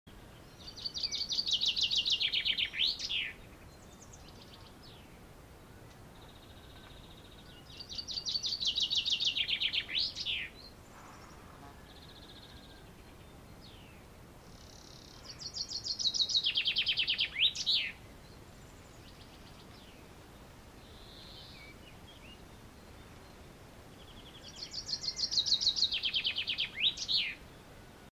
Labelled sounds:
Common Chaffinch (Fringilla coelebs)
- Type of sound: song
- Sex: male
- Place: ruta galaroza-castaños del robledo, huelva, andalucía, Spain
- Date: 2015-06-01
- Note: Esta zona boscosa es bastante peculiar por sus tintes atlánticos, ya que por su situación y altitud dispone de un clima relativamente fresco y húmedo. El sotobosque es muy rico e incluye helechos de buen tamaño, y las especies arbóreas son abundantes y destaca el variado elenco de quercíneas que hay en el lugar, en concreto cinco especies. Además este tipo de bosque se alterna con castañares y pequeños pueblos